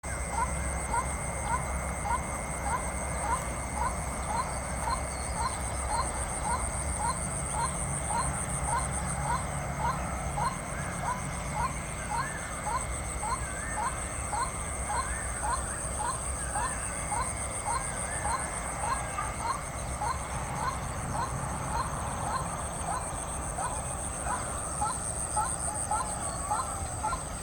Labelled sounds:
White-breasted Waterhen (Amaurornis phoenicurus)
- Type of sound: song
- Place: Tambon Hua Hin, Amphoe Hua Hin, Chang Wat Prachuap Khiri Khan, Thailand
- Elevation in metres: 10
- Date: 2016-01-18 10:00